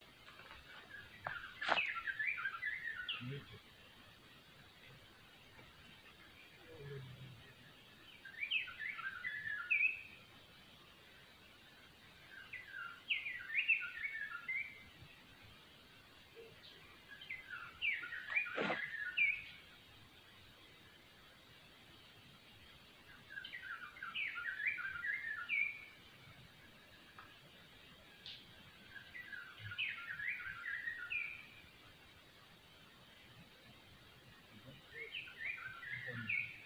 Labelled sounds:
African Hill Babbler (Sylvia abyssinica)
- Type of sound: call
- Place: Magamba, west usambara, Tanzania
- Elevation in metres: 1700
- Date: 2022-09-22 17:04